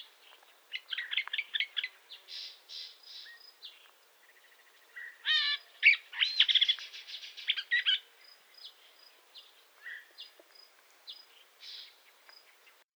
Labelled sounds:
Crissal Thrasher (Toxostoma crissale)
- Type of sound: song